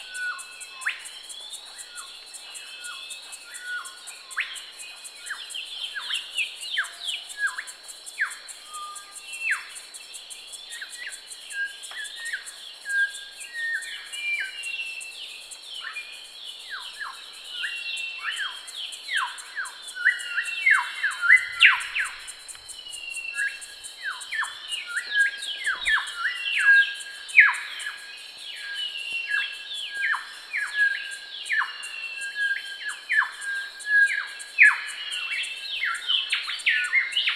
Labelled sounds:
Oriole Whistler (Pachycephala orioloides)
- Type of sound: song